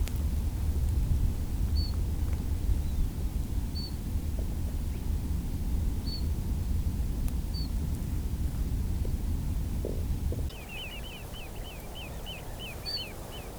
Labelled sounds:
Common Chiffchaff (Phylloscopus collybita)
- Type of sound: call